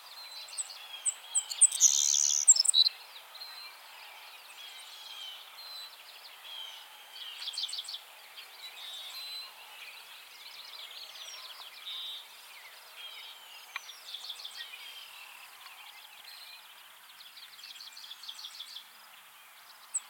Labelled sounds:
Savannah Sparrow (Passerculus sandwichensis)
- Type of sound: song